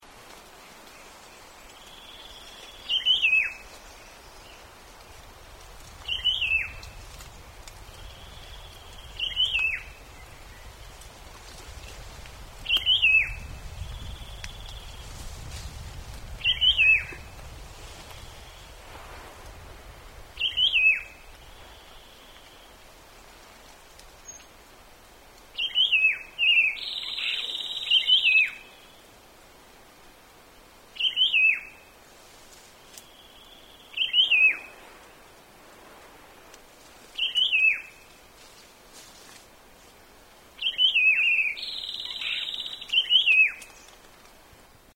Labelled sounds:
Striped Laughingthrush (Trochalopteron virgatum)
- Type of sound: duet, song
- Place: Mount Victoria, Myanmar
- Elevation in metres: 2000
- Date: 2011-01-18 09:50